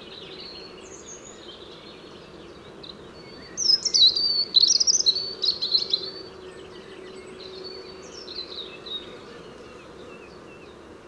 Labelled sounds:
European Robin (Erithacus rubecula)
- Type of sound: song